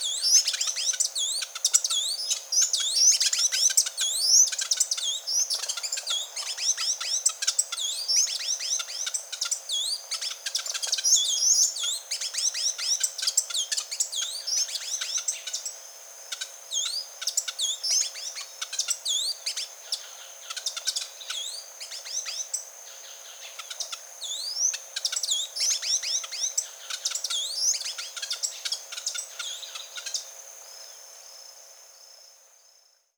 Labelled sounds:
Grey-and-gold Tanager (Poecilostreptus palmeri)
- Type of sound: call, song
- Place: Esmeraldas: 2.7 km SSE Alto Tambo, Ecuador
- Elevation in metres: 850
- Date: 2023-01-13 10:30